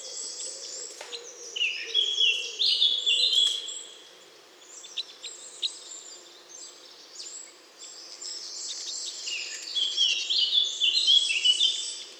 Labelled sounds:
Red Crossbill (Loxia curvirostra)